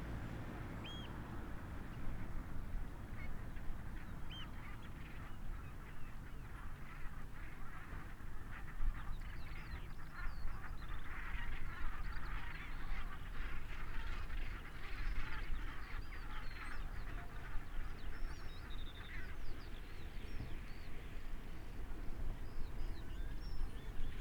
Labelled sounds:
Brant Goose (Branta bernicla)